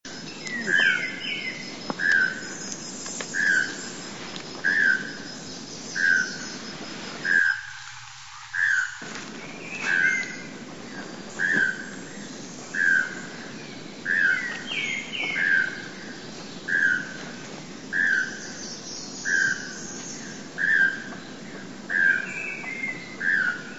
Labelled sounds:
Choco Toucan (Ramphastos brevis)
- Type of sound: call
- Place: La Delicia, near La Troncal, Canar, Ecuador
- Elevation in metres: 600
- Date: 1996-07-22
- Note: note >1s apart